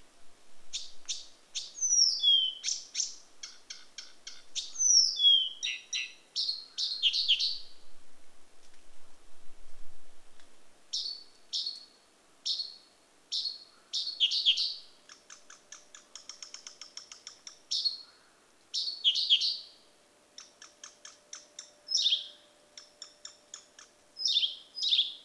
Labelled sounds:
Blyth's Reed Warbler (Acrocephalus dumetorum)